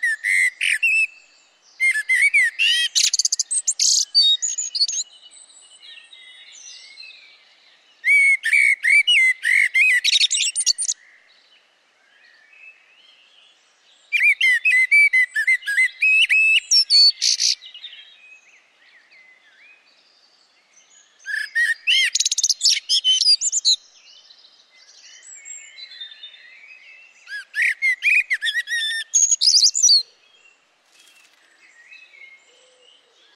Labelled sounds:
Common Blackbird (Turdus merula)
- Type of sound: song